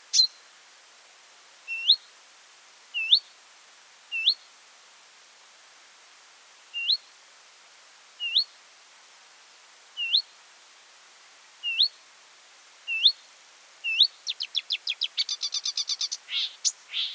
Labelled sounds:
Marsh Warbler (Acrocephalus palustris)
- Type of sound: song